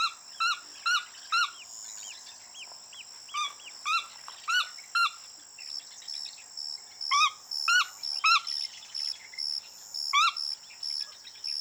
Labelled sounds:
Sora (Porzana carolina)
- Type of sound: call